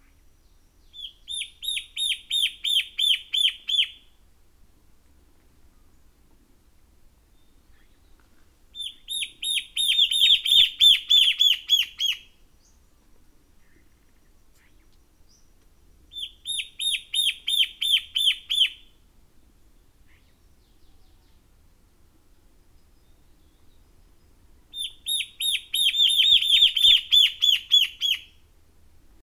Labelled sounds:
Slender Antbird (Rhopornis ardesiacus)
- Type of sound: song